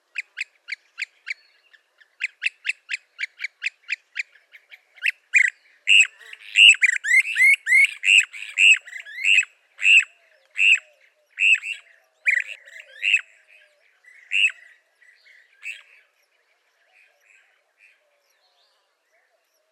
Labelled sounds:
Brown-crested Flycatcher (Myiarchus tyrannulus)
- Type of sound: call